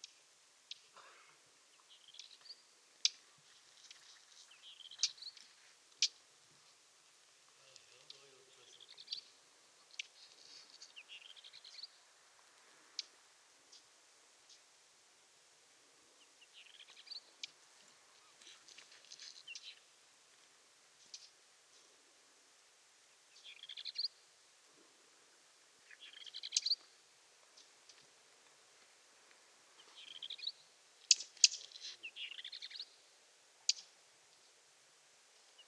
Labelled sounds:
Dusky Warbler (Phylloscopus fuscatus)
- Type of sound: call